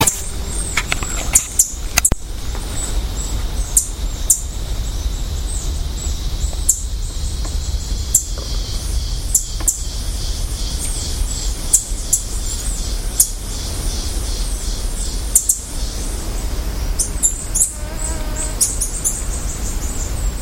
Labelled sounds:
Red-necked Tanager (Tangara cyanocephala)
- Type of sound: call
- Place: Timbaúba, Pernambuco, Brazil
- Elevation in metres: 440
- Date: 2012-04-14 11:56